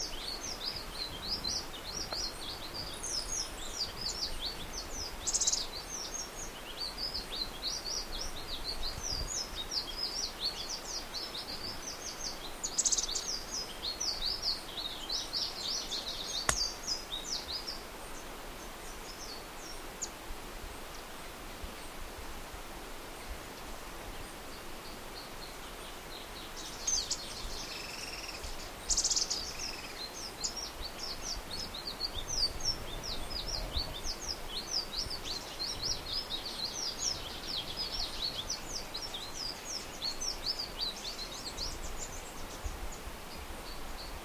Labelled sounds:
Golden-fronted Whitestart (Myioborus ornatus)
- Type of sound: song
- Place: PNN Chingaza, sector Palacio, Colombia
- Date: 2005-07-05 7:24